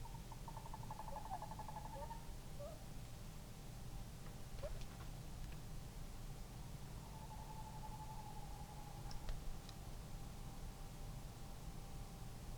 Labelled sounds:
Tawny Owl (Strix aluco)